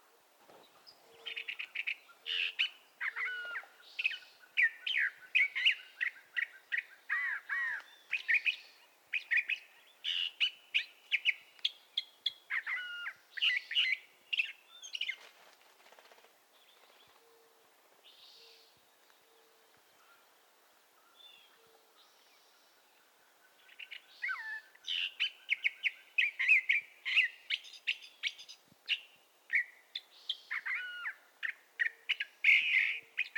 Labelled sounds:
California Thrasher (Toxostoma redivivum)
- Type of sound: song